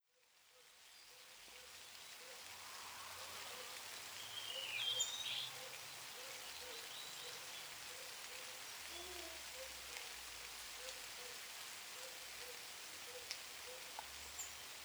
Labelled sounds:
Blue Rock Thrush (Monticola solitarius)
- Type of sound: song
- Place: Civitella del Tronto, TE, Italy
- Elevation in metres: 600
- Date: 2019-05-04 10:30
- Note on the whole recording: Singing from a rooftop under the rain, same bird of XC470473 and XC470475